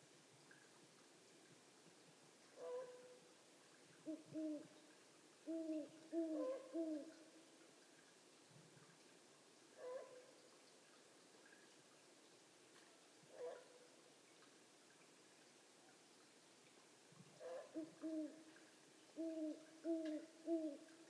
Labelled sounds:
Great Horned Owl (Bubo virginianus)